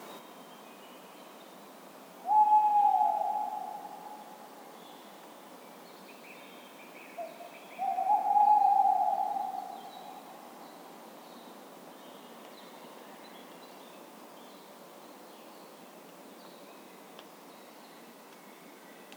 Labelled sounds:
Tawny Owl (Strix aluco)
- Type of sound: song
- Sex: male
- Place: Fischach (near Augsburg), Schwaben, Bayern, Germany
- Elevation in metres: 500
- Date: 2016-06-14 21:30
- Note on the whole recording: in a young beech wood (in mixed forest) -- sound was trapped .(hab.AA) ...vielen dank an 'katha u. max', die meinen recorder vorort brachten!